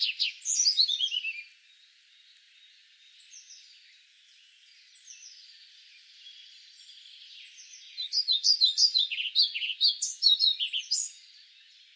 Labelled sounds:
European Pied Flycatcher (Ficedula hypoleuca)
- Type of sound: song